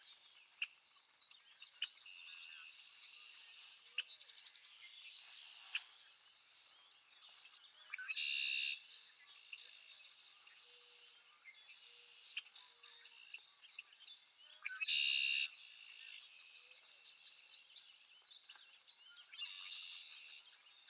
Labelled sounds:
Red-winged Blackbird (Agelaius phoeniceus)
- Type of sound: alarm call, call
- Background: Zenaida macroura (Mourning Dove)
- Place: Watts Flats WMA, Harmony Township (near Panama), Chautauqua County, New York, United States
- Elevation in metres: 440
- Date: 2019-05-01 06:30
- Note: 4db of amplification, high-pass filter used, intervals shortened